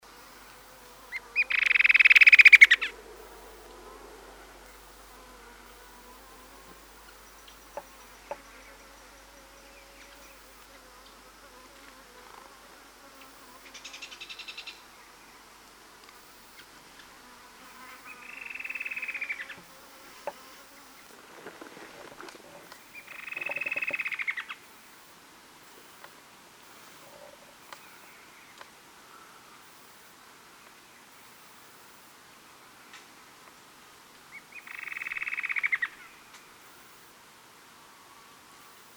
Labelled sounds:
Black-capped Antwren (Herpsilochmus atricapillus)
- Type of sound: call, song
- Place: Chapada do Araripe. National Forest above Crato, Brazil
- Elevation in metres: 440
- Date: 2001-11-14 14:35
- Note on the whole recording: dry forest - song by male, calls by female